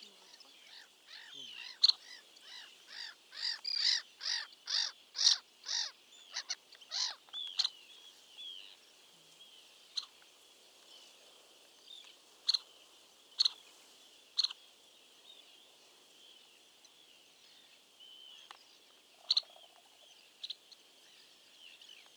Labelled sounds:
Red-necked Phalarope (Phalaropus lobatus)